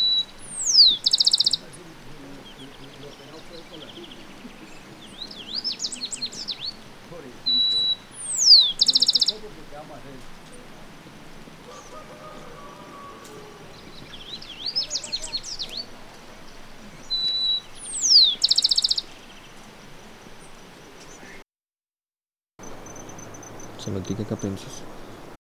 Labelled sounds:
Rufous-collared Sparrow (Zonotrichia capensis)
- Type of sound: song